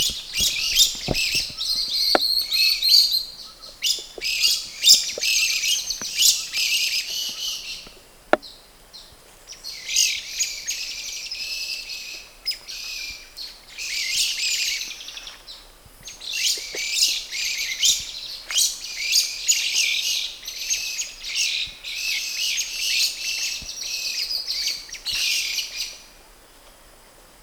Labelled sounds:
Rufous Babbler (Argya subrufa)
- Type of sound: alarm call, call
- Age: adult
- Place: Porora, India
- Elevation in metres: 50
- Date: 2023-04-07 16:45
- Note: A flock in the undergrowths